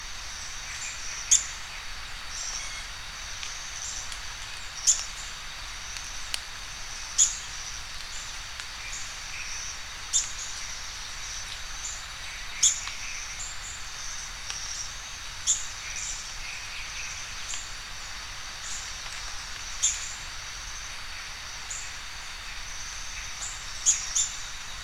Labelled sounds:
Golden-crowned Warbler (Basileuterus culicivorus)
- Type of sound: call
- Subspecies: auricapilla
- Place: Boa Nova humid area, Bahia, Brazil
- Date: 2004-02-05 06:00
- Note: ID certainty 100%. (Archiv. tape 307 side B track 11 seq. A)